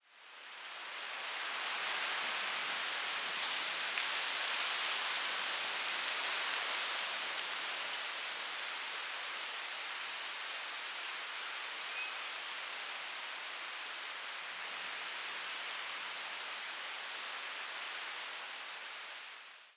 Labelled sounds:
Scarlet-thighed Dacnis (Dacnis venusta)
- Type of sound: call
- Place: Hornito, Gualaca, Provincia de Chiriquí, Panama
- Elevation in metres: 1200
- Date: 2020-03-19 11:30
- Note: MixPre 3 II / SennheiserME66-K6 ; High Pass Filter 3000Hz 6db